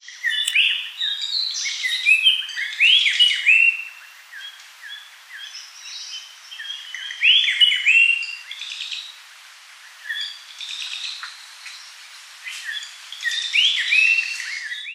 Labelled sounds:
Balicassiao (Dicrurus balicassius)
- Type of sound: song
- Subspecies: mirabilis
- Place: Mount Kanlaon, Negros, Philippines
- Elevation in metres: 2300
- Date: 2012-04-14 08:00